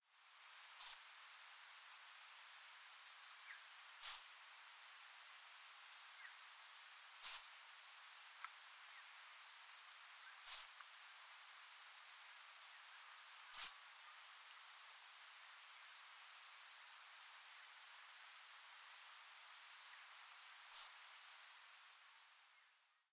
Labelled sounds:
Malachite Sunbird (Nectarinia famosa)
- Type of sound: call
- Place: Shaw Park, Bathurst District, Eastern Cape, South Africa
- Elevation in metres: 70
- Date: 2018-08-03 10:16
- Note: Calling from a small clump of trees in open grassland